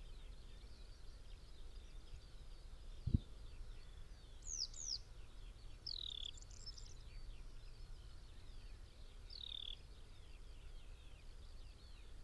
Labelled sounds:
Western Yellow Wagtail (Motacilla flava)